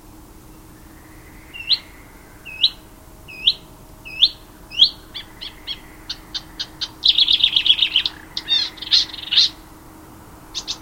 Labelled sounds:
Marsh Warbler (Acrocephalus palustris)
- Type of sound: song